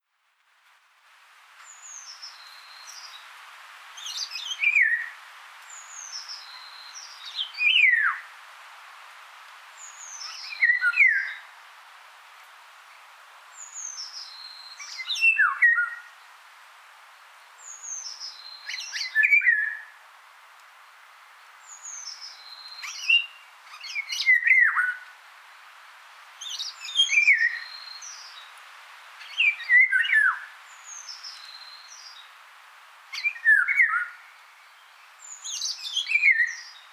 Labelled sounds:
Indian Golden Oriole (Oriolus kundoo)
- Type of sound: call, song
- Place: Sharyn valley, Almaty province, Kazakhstan
- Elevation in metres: 750
- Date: 2014-05-12 05:30